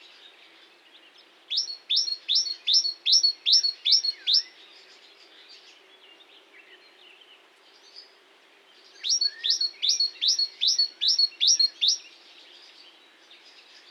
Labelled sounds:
Great Tit (Parus major)
- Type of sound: song